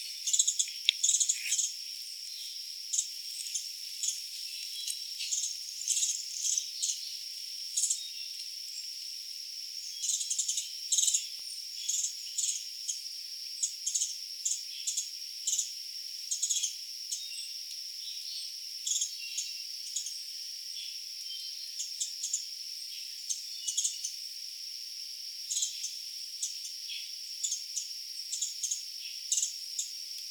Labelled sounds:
Purple-bibbed Whitetip (Urosticte benjamini)
- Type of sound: call
- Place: Mindo (near San Carlos), Cantón San Miguel de Los Bancos, Pichincha, Ecuador
- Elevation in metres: 1500
- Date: 2023-08-21 09:30